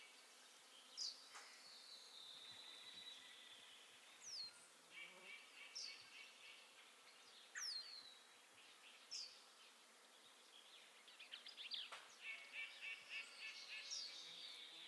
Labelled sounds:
Lesser Goldfinch (Spinus psaltria)